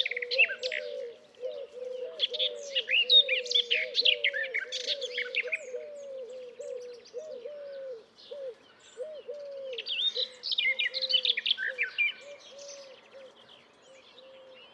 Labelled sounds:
Garden Warbler (Sylvia borin)
- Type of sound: song